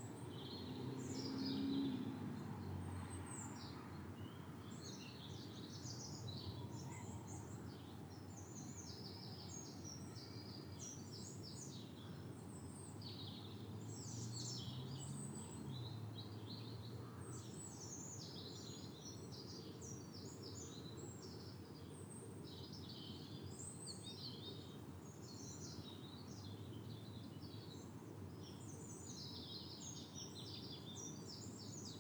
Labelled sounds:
Eurasian Blue Tit (Cyanistes caeruleus)
- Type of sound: call